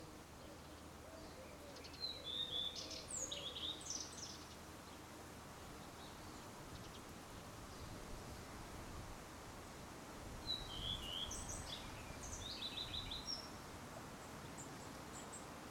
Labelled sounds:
Common Redstart (Phoenicurus phoenicurus)
- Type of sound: song
- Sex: male
- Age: adult
- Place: Arrondissement de Niort (near Niort), Deux-Sèvres, Nouvelle-Aquitaine, France
- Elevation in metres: 20
- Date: 2022-04-28 13:30
- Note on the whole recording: Tascam dr-100 Mkii ; some parts in the beginning have been cuts for clarity (cars and steps sound)